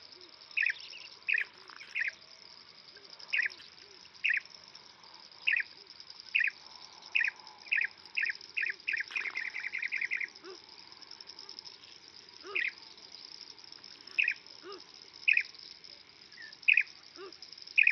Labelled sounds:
Little Rush Warbler (Bradypterus baboecala)
- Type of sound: song